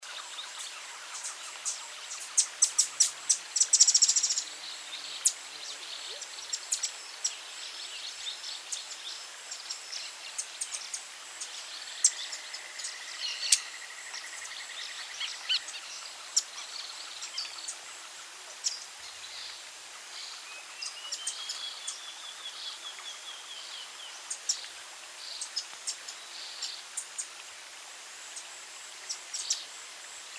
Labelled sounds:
Hooded Tanager (Nemosia pileata)
- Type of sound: call
- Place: Rio Purus, Santa Rosa do Purus, Acre, Brazil
- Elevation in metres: 200
- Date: 2008-08-05 12:01
- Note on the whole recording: DCB 626-5h, flock with five individuals